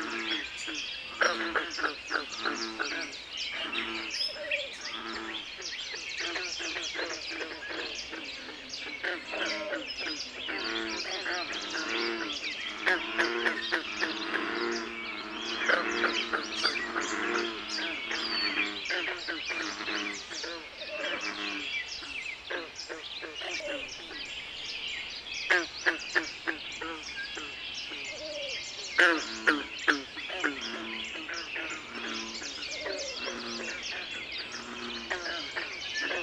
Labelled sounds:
Least Bittern (Ixobrychus exilis)
- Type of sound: song